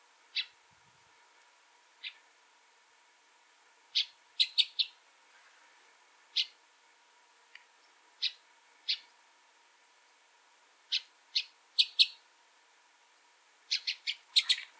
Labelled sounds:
Grey-crowned Rosy Finch (Leucosticte tephrocotis)
- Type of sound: call
- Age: adult
- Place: Molar Mountain, United States
- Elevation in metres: 1100
- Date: 2021-07-16 09:30